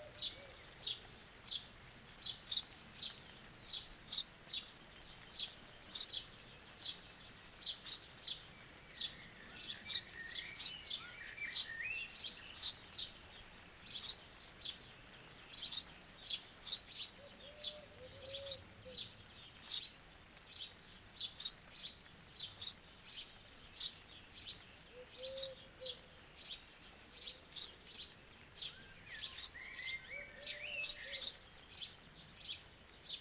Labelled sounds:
Eurasian Tree Sparrow (Passer montanus)